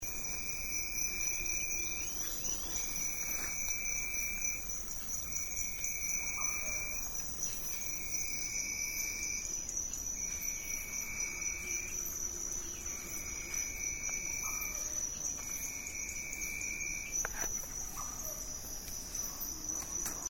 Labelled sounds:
Moluccan Monarch (Symposiachrus bimaculatus)
- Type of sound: call
- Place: Foli, Halmahera, Indonesia
- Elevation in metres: 150
- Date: 2011-08-22 05:45